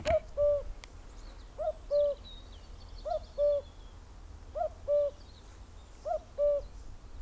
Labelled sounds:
Common Cuckoo (Cuculus canorus)
- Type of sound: call
- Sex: male
- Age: adult
- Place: Great Britain, Norfolk, England, United Kingdom
- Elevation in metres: 0
- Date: 2022-05-17 11:47
- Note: Tascam DR-05 Recorder